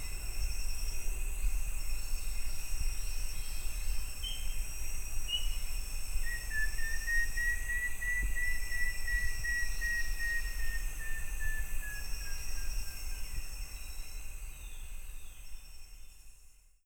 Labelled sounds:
Chocolate-backed Kingfisher (Halcyon badia)
- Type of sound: call